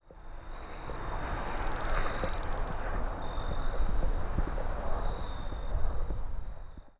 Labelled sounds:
Sickle-winged Nightjar (Eleothreptus anomalus)
- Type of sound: song
- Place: Fazenda Água Limpa, Brasilia, Distrito Federal, Brazil
- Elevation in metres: 1100
- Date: 2020-10-15 21:00